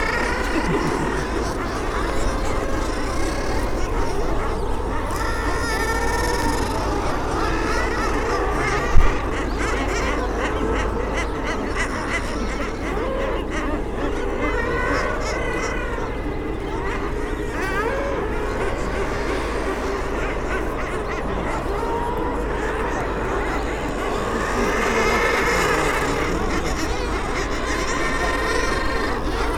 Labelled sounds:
Common Murre (Uria aalge)